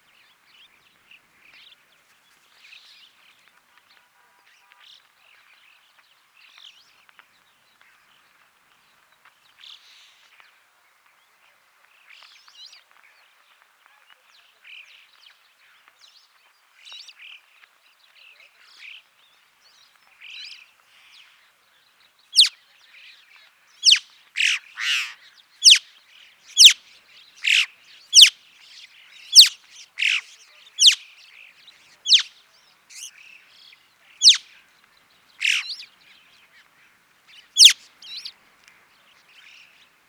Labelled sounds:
Alpine Chough (Pyrrhocorax graculus)
- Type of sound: call